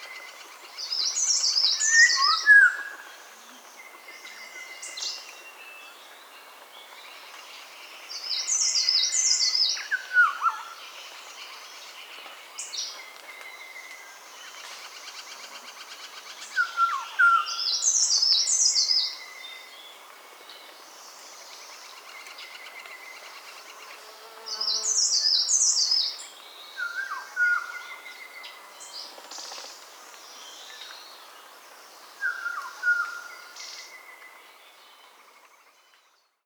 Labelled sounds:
Maroon Oriole (Oriolus traillii)
- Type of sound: song